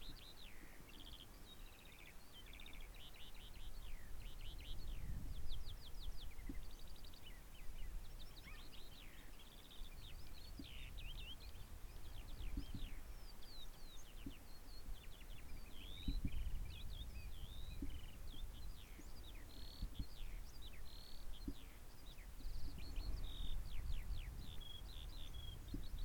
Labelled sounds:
Eurasian Skylark (Alauda arvensis)
- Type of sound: song